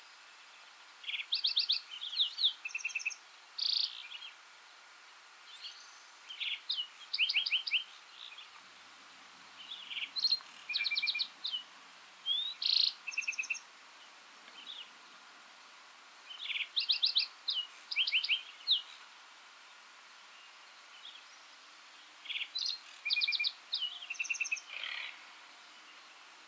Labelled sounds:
Lark Sparrow (Chondestes grammacus)
- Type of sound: song
- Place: Willowbrook, Okanagan-Similkameen, British Columbia, Canada
- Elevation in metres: 480
- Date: 2022-07-18 08:15